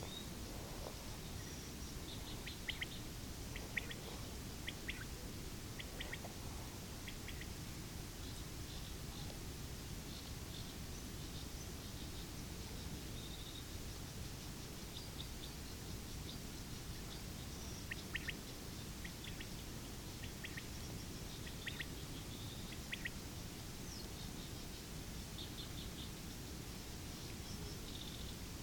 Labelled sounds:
Common Quail (Coturnix coturnix)
- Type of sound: song